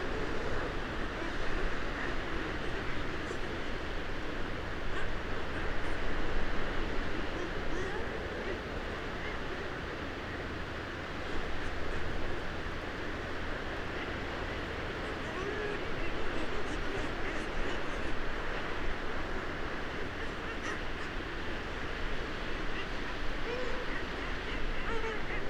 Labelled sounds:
Common Murre (Uria aalge)
- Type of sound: call